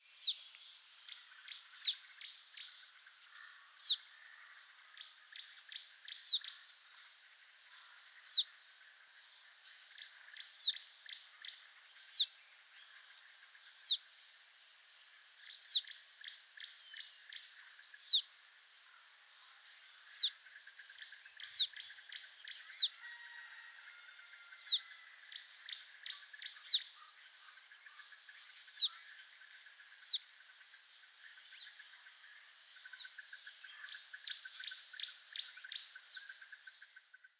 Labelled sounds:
Lesser Striped Swallow (Cecropis abyssinica)
- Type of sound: call
- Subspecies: puella
- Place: Wulki Farm, Careysburg, Montserrado, Liberia
- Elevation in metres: 30
- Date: 2018-05-06 09:00
- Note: Two birds calling while sitting on a wire, then flying off